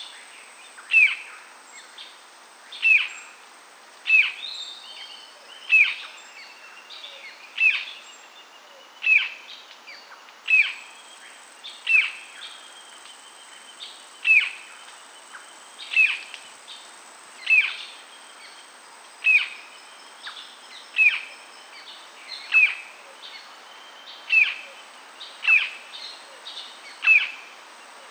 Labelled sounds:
White-browed Antbird (Myrmoborus leucophrys)